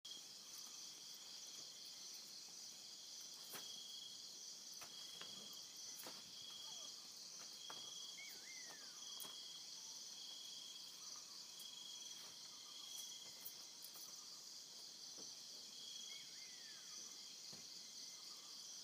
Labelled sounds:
Great Eared Nightjar (Lyncornis macrotis)
- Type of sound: call
- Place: Alikadam Upazila, Bandarban, Chittagong Division, Bangladesh
- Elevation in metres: 300
- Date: 2013-05-08 04:30